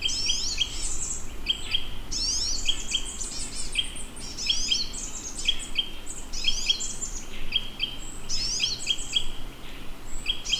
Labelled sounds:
Red Crossbill (Loxia curvirostra)
- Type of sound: call